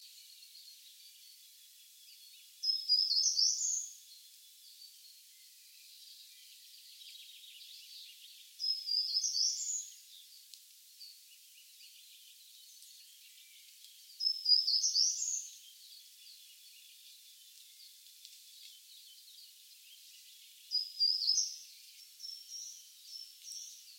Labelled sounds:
Short-toed Treecreeper (Certhia brachydactyla)
- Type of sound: song
- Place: Feltre, Belluno, Veneto, Italy
- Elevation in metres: 220
- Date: 2015-05-02 08:00